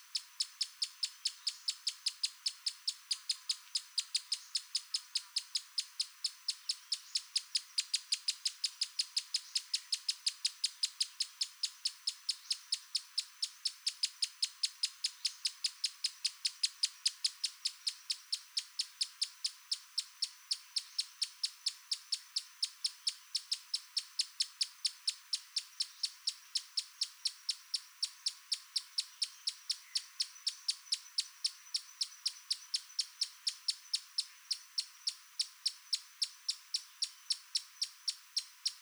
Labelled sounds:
Violet-capped Woodnymph (Thalurania glaucopis)
- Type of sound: song